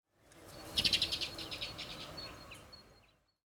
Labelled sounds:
Alpine Accentor (Prunella collaris)
- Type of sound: song
- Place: Cordes-sur-Ciel, Tarn, Occitanie, France
- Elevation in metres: 280
- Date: 2023-03-12 17:45
- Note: High-pass filtered. r4r+ stereo clippy em272